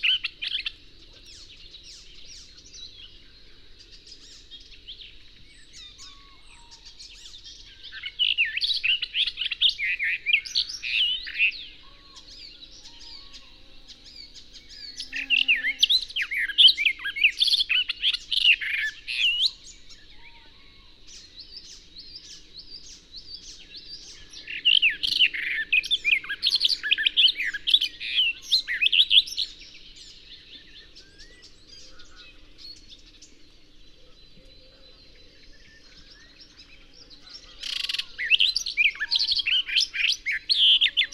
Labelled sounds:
Barred Warbler (Curruca nisoria)
- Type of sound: song